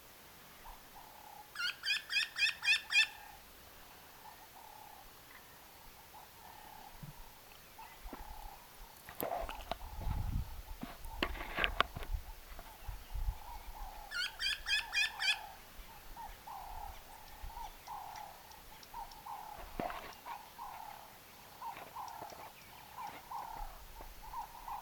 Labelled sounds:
Red-throated Wryneck (Jynx ruficollis)
- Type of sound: call